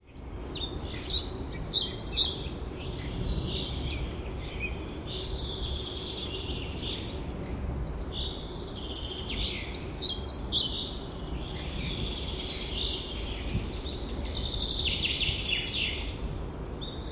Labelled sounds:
Short-toed Treecreeper (Certhia brachydactyla)
- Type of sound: song
- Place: Berlin, Berlin, Germany
- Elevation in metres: 70
- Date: 2009-04-25 00:00